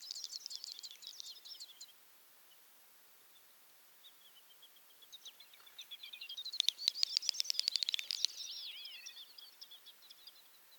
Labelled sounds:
Great Snipe (Gallinago media)
- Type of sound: song